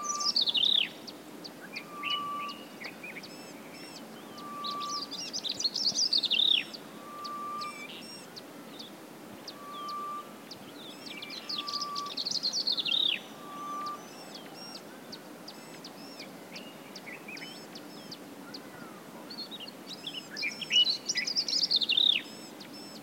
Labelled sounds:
Cape Grassbird (Sphenoeacus afer)
- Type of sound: song